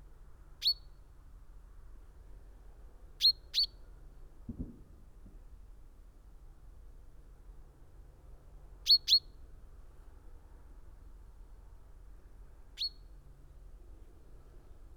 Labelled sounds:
Common Chaffinch (Fringilla coelebs)